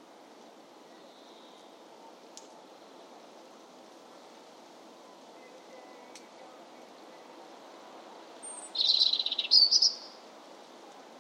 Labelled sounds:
European Robin (Erithacus rubecula)
- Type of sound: song